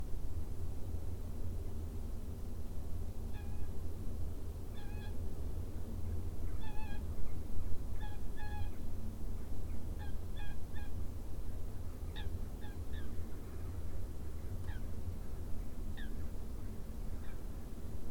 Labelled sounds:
Eurasian Coot (Fulica atra)
- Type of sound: nocturnal flight call
- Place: Great Britain (near Skelmanthorpe), West Yorkshire, England, United Kingdom
- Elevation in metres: 160
- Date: 2021-03-25 00:52